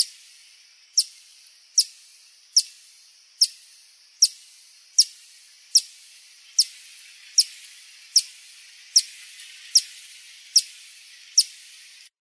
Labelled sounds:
Rivoli's Hummingbird (Eugenes fulgens)